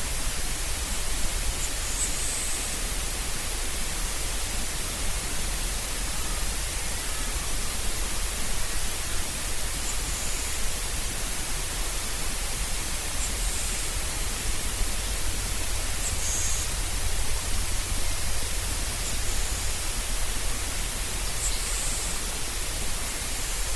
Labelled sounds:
LeConte's Sparrow (Ammospiza leconteii)
- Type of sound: song